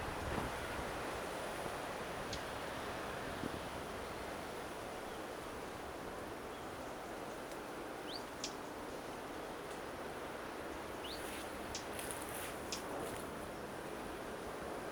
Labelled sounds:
Dusky Warbler (Phylloscopus fuscatus)
- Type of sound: call
- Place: Arrondissement de Dunkerque (near Loon-Plage), Nord, Hauts-de-France, France
- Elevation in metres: 10
- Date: 2022-11-02 14:30